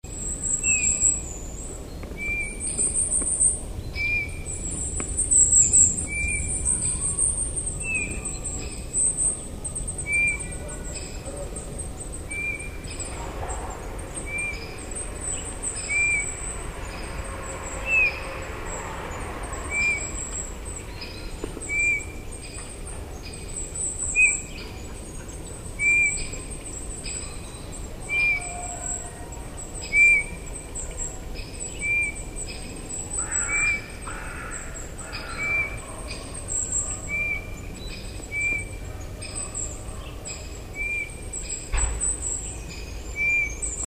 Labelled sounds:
Eurasian Bullfinch (Pyrrhula pyrrhula)
- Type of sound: call
- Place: Cevo, Provincia di Brescia, Lombardia, Italy
- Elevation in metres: 1200
- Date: 2016-03-14 11:35